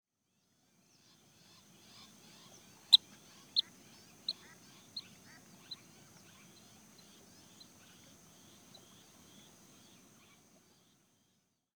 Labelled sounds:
Kentish Plover (Charadrius alexandrinus)
- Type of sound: flight call
- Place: Jiuduansha Wetland National Nature Reserve, Shanghai, China
- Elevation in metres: 0
- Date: 2023-09-08 05:33